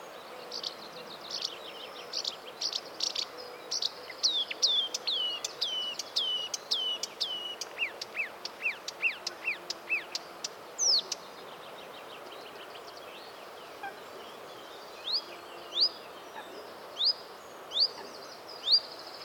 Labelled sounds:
Marsh Warbler (Acrocephalus palustris)
- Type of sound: song